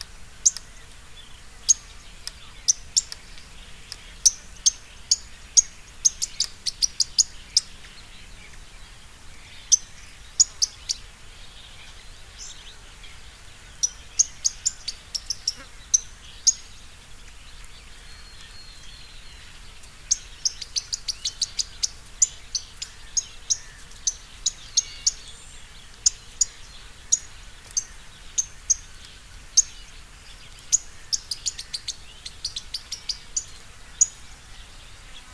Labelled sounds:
Pyrrhuloxia (Cardinalis sinuatus)
- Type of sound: call
- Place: La Noria Road, Sinaloa, Mexico
- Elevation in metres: 0
- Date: 2002-04-05 09:30
- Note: ID certainty 100%. (Archiv. tape 147 side A track 2 seq. B)